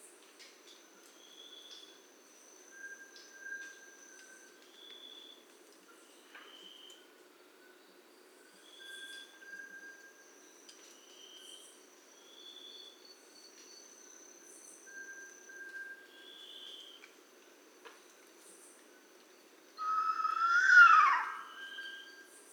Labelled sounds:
Brown Wood Owl (Strix leptogrammica)
- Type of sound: call